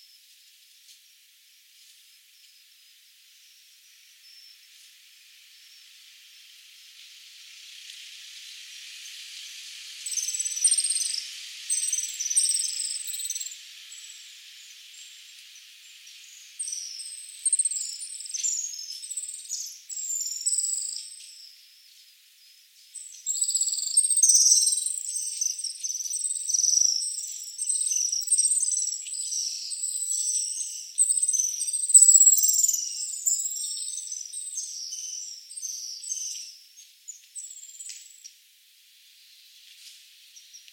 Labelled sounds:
Little Swift (Apus affinis)
- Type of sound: flight call